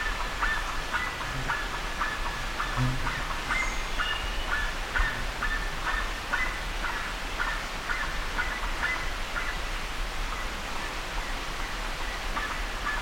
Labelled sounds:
Cauca Guan (Penelope perspicax)